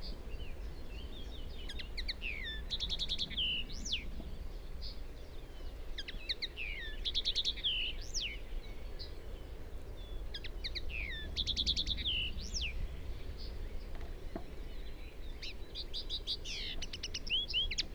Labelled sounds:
Common Linnet (Linaria cannabina)
- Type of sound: song